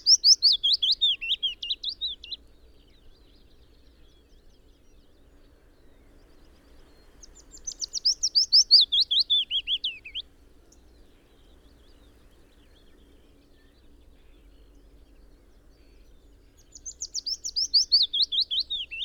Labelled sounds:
Willow Warbler (Phylloscopus trochilus)
- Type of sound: song